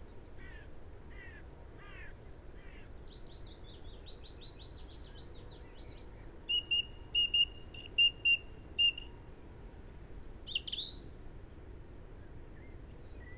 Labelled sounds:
Song Thrush (Turdus philomelos)
- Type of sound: song